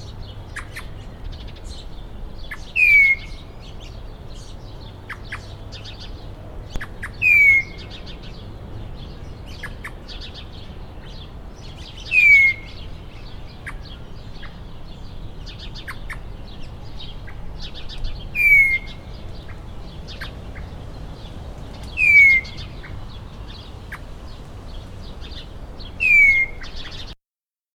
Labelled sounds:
Rufous-backed Thrush (Turdus rufopalliatus)
- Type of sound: alarm call